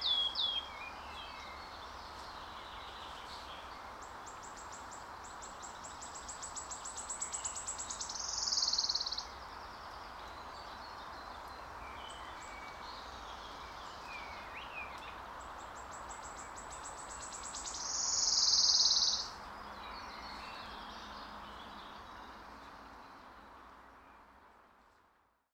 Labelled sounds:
Wood Warbler (Phylloscopus sibilatrix)
- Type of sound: song